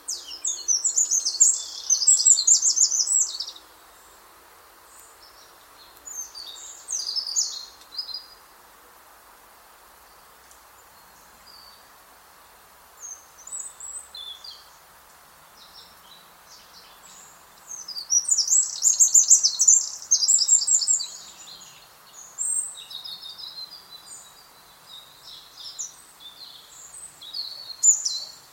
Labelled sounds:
Eurasian Wren (Troglodytes troglodytes)
- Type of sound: song
- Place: Estuário do Âncora, Caminha, Viana do Castelo, Portugal
- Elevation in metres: 0
- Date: 2022-09-18 11:07